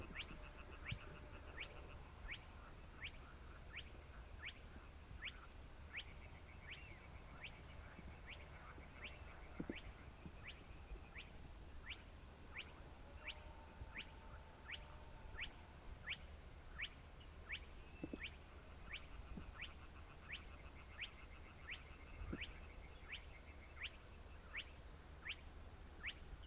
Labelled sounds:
Spotted Crake (Porzana porzana)
- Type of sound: song
- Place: Arrondissement d'Abbeville (near Noyelles-sur-Mer), Somme, Hauts-de-France, France
- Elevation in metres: 10
- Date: 2021-06-08 00:01